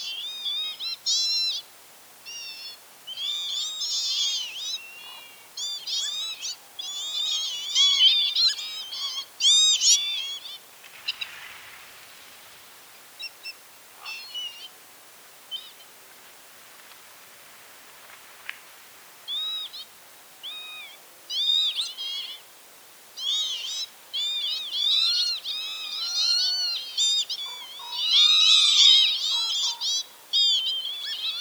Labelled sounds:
Northern Lapwing (Vanellus vanellus)